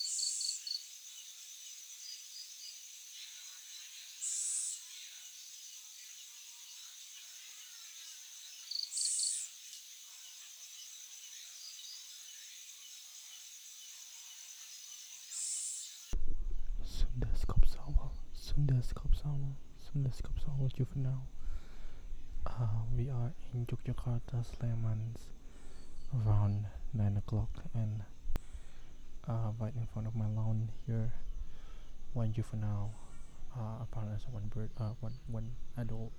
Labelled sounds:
Sunda Scops Owl (Otus lempiji)
- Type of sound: begging call